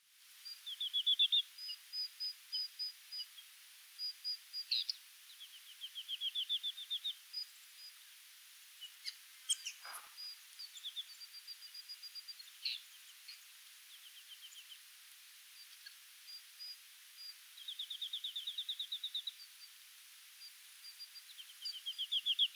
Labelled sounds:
Cricket Warbler (Spiloptila clamans)
- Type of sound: call, song
- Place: Near Kollo, Tillabéri Region, Niger
- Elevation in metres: 240
- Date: 2017-01-14 13:00
- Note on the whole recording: Two birds calling and (presumably just one) singing